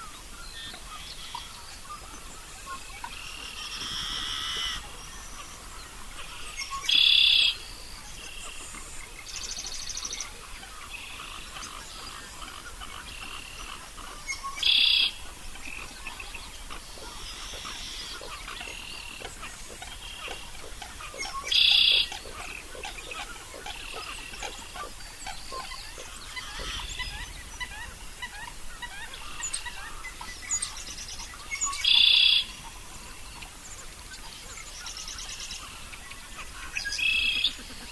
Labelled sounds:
American Coot (Fulica americana)
- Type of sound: call